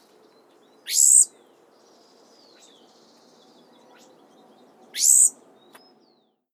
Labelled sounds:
Great Thrush (Turdus fuscater)
- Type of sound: call
- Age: juvenile
- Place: Bogota, Cundinamarca, Colombia
- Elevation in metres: 2600
- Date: 2018-07-02 09:00